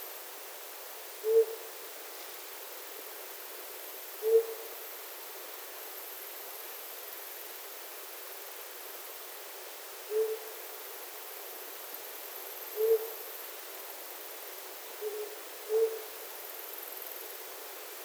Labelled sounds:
Flammulated Owl (Psiloscops flammeolus)
- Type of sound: call
- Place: Liberty, Kittitas County, Washington, United States
- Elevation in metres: 1000
- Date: 2016-05-27 21:30
- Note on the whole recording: 2 Birds duetitng in a location where there were at least 6 other birds calling